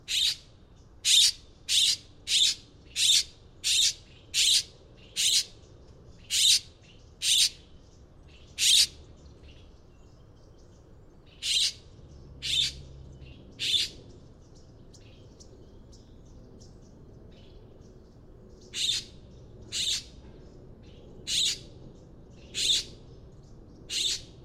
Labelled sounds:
Woodhouse's Scrub Jay (Aphelocoma woodhouseii)
- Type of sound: song
- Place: Mx, Distrito Federal, Lomas de Bezares, Calle Colina, Mexico
- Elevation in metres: 2400
- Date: 2015-11-16 06:30